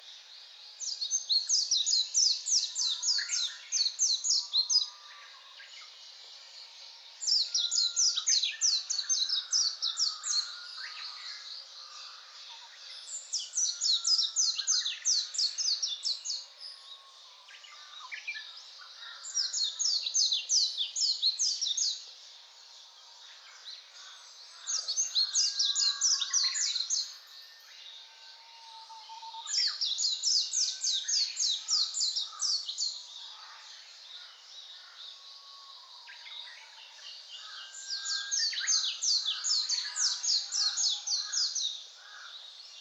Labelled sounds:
Warbling White-eye (Zosterops japonicus)
- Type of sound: song
- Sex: male
- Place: Kunigami, Kunigami-gun, Okinawa, Japan
- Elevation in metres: 360
- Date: 2019-05-13 05:30